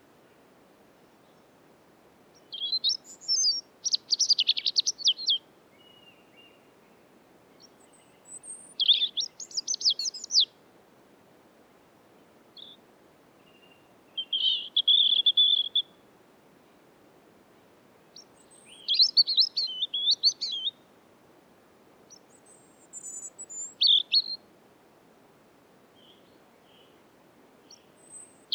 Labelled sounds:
European Robin (Erithacus rubecula)
- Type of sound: song